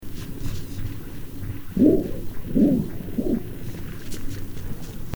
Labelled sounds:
Lesser Rhea (Rhea pennata)
- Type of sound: call
- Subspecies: pennata
- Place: Estancia San Gregorio, XII Region, Chile
- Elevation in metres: 10
- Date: 2011-10-26 17:00
- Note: natural vocalization; calls from one of a trio of birds walking away from me as I was approaching them